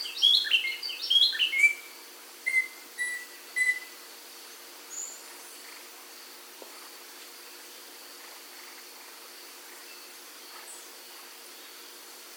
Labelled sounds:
Black-faced Antthrush (Formicarius analis)
- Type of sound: song